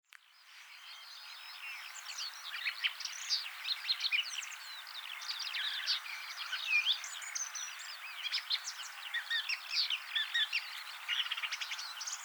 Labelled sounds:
Song Thrush (Turdus philomelos)
- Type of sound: song, subsong
- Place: Gmina Szreńsk (near Przychód), Mława County, Masovian Voivodeship, Poland
- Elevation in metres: 110
- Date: 2014-04-12 09:00
- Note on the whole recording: Bird was singing inside the bushes, relatively quiet song. Habitat: wet meadows and willow shrubs. Turdus philomelos subsong ?